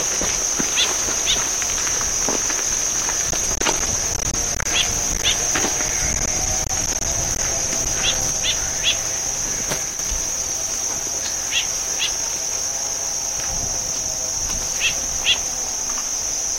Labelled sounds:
White-breasted Woodswallow (Artamus leucorynchus)
- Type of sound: call
- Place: Gunung Ambang, Sulawesi, Indonesia
- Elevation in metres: 1300
- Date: 2014-09-13 15:00